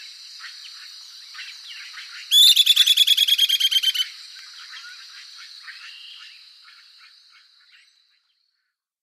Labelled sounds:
Short-crested Flycatcher (Myiarchus ferox)
- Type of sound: song
- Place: Reserva Ecológica de Guapi Açu (REGUA), RJ, Brazil
- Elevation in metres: 30
- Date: 2015-09-15 06:30